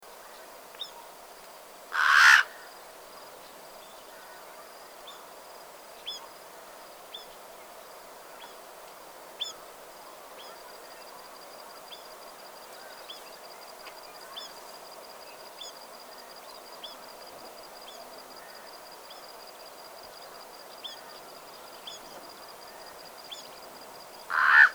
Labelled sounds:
White-necked Raven (Corvus albicollis)
- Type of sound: call
- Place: Chelinda camp area, Nyika NP, Rumphi, Northern Region, Malawi
- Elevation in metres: 2300
- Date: 2015-12-01 18:00